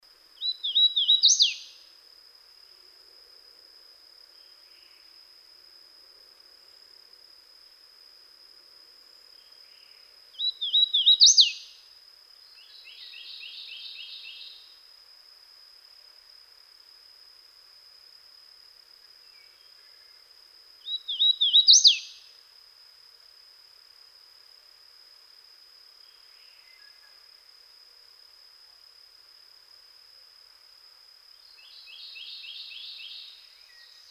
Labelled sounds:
Hooded Warbler (Setophaga citrina)
- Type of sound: song
- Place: Glassboro, NJ, United States
- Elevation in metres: 40
- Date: 2014-06-28 09:15